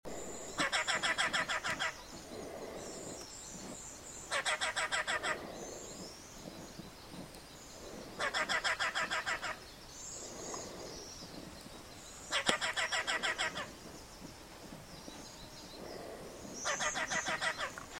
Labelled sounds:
Sickle-billed Vanga (Falculea palliata)
- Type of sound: call
- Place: Parc Mosa, Mangily, Ifaty, Toliara II, Toliara, Madagascar
- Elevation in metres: 20
- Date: 2013-12-14 07:30
- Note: Two birds near their tiny cup nest atop a horizontal branch 8m up a tree